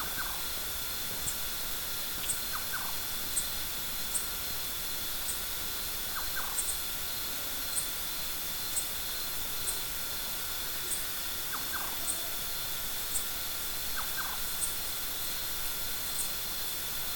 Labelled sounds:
Philippine Nightjar (Caprimulgus manillensis)
- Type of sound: call